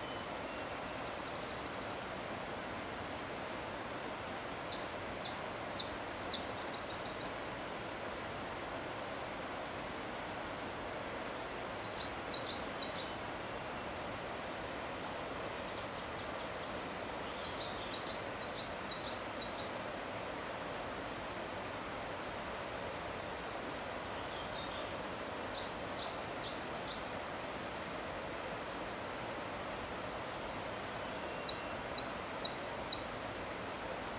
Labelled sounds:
Blyth's Leaf Warbler (Phylloscopus reguloides)